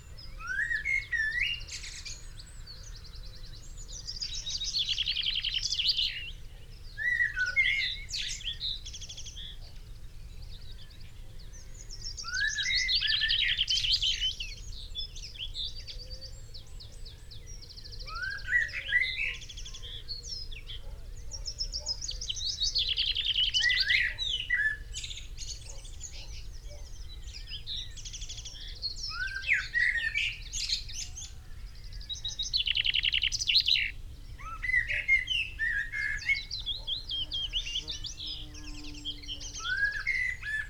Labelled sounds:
Common Blackbird (Turdus merula)